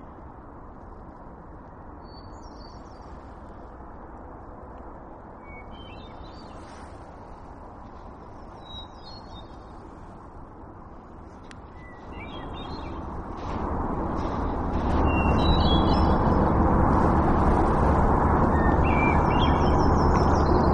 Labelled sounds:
Hermit Thrush (Catharus guttatus)
- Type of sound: song